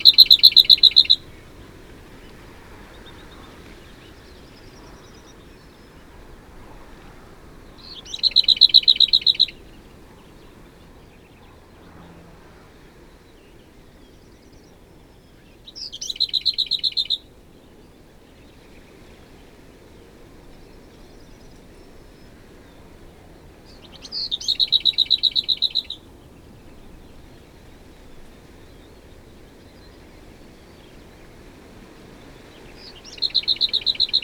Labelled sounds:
Lesser Whitethroat (Curruca curruca)
- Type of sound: song
- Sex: male
- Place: Ryedale District (near Helperthorpe), North Yorkshire, England, United Kingdom
- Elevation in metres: 80
- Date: 2013-06-15 06:47